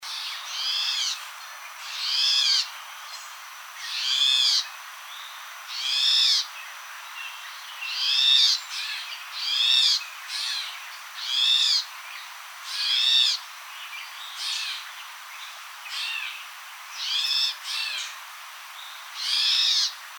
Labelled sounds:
Warbling Vireo (Vireo gilvus)
- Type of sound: alarm call
- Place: Palmyra, NJ, United States
- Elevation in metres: 5
- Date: 2006-07-04